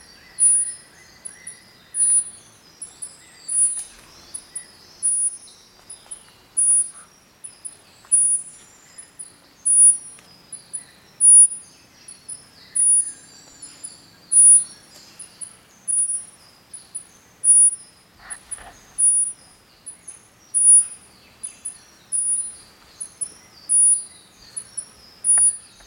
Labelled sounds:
Bornean Stubtail (Urosphena whiteheadi)
- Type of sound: song
- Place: Mount Kinabalu, Silau Silau Trail, Sabah, Borneo, Malaysia
- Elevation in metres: 1600
- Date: 2018-02-03 14:00